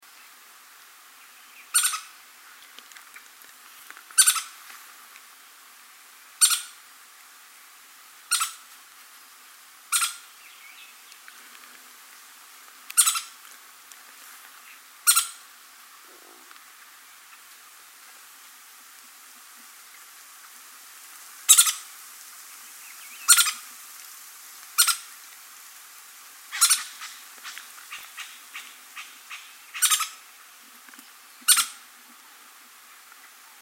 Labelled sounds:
Crimson-crested Woodpecker (Campephilus melanoleucos)
- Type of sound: song
- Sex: male
- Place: complexo cárstico rio da Conceição, Taguatinga, Tocantins, Brazil
- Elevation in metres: 550
- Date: 2019-10-30 10:30